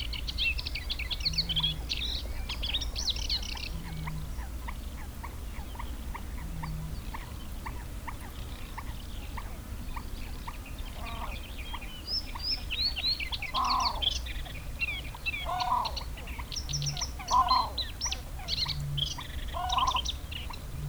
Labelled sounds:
Moustached Warbler (Acrocephalus melanopogon)
- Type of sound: song